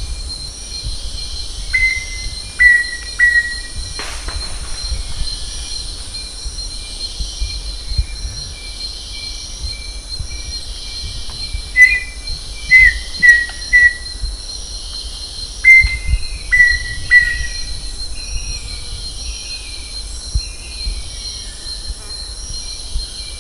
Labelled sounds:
Black-faced Antthrush (Formicarius analis)
- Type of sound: song